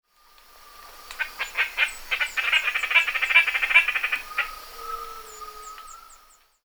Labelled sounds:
Henna-capped Foliage-gleaner (Clibanornis rectirostris)
- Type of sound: canto
- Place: Pousada Pequi - Rio Aquidauana, Brazil
- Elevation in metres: 0
- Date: 2019-06-27 17:35